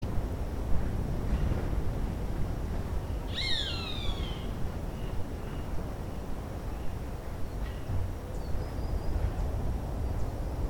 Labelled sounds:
Roadside Hawk (Rupornis magnirostris)
- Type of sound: flight call
- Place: Provincia de Guanacaste, Costa Rica
- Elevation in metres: 50
- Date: 2017-01-22 08:00